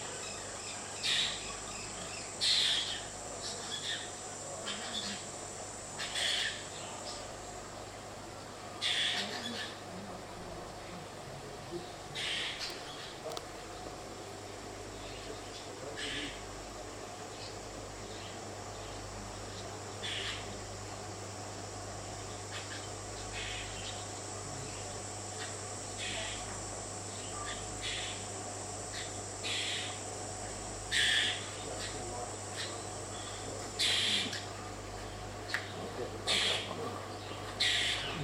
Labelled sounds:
Apostlebird (Struthidea cinerea)
- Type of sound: call